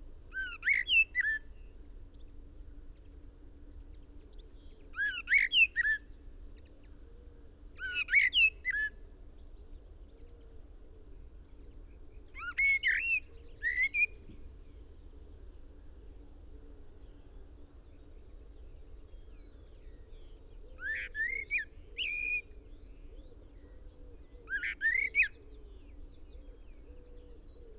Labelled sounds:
Common Blackbird (Turdus merula)
- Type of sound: song